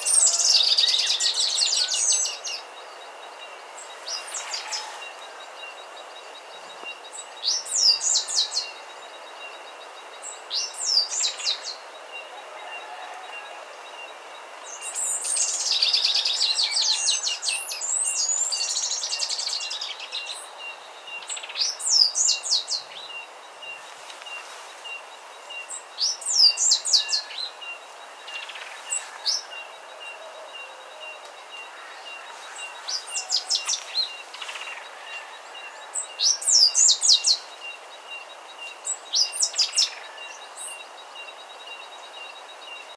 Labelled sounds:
Yellow-headed Brushfinch (Atlapetes flaviceps)
- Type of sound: song